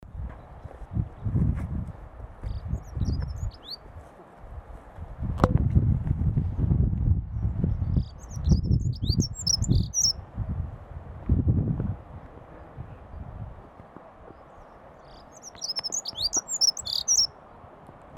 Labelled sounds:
Dunnock (Prunella modularis)
- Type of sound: song
- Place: Yaremchans'ka city council, Ivano-Frankivs'ka oblast, Ukraine
- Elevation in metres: 1800
- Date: 2017-06-24 10:30